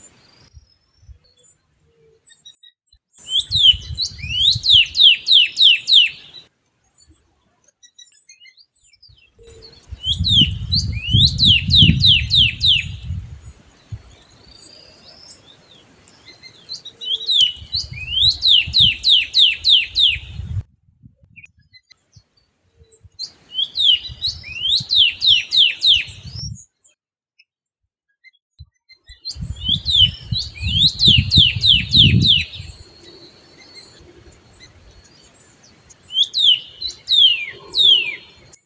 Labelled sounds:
Vermilion Cardinal (Cardinalis phoeniceus)
- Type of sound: aberrant